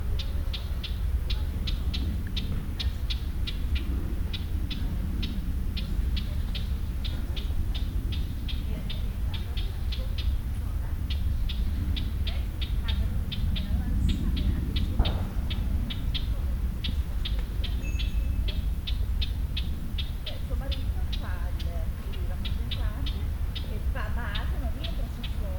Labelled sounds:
Garden Warbler (Sylvia borin)
- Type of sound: call
- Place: Sirmione, Provincia di Brescia, Lombardia, Italy
- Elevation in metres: 70
- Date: 2020-09-27 10:20